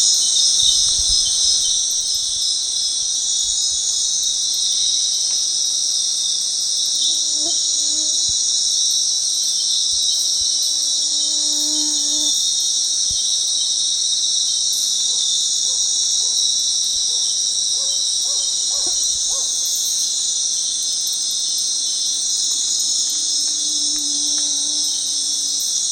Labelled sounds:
Long-tailed Potoo (Nyctibius aethereus)
- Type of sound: call